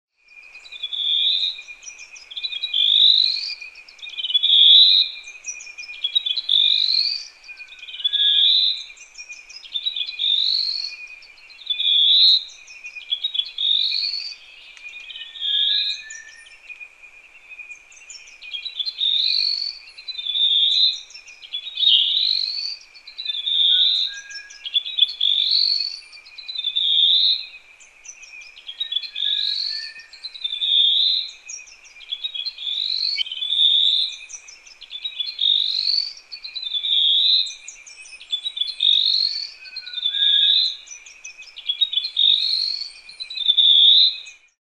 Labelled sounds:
Russet-crowned Warbler (Myiothlypis coronata)
- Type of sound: song
- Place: Pico Humboldt trail, Merida, Venezuela
- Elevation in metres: 2000
- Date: 1997-04-19 08:00
- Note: ID certainty 100%. (Archiv. tape 59 side A track 22 seq. A)